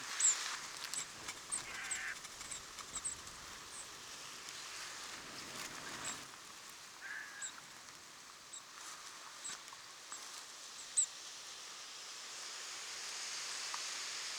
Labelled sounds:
Olive-backed Pipit (Anthus hodgsoni)
- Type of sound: flight call, call with secondary modulations
- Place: Argalant, Töv, Mongolia
- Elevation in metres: 1200
- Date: 2022-09-10 08:00